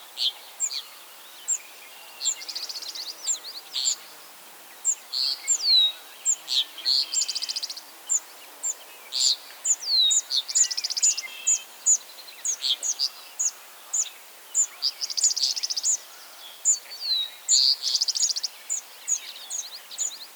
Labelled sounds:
Field Sparrow (Spizella pusilla)
- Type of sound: begging call